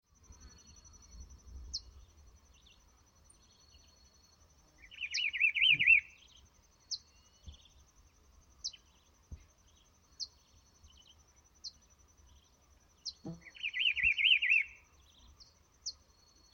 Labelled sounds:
Rufous-browed Peppershrike (Cyclarhis gujanensis)
- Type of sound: song
- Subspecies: ochrocephala
- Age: adult
- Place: Reserva Santa Isabel Gualeguaychú Department, Entre Rios, Argentina
- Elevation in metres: 10
- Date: 2019-10-26 08:00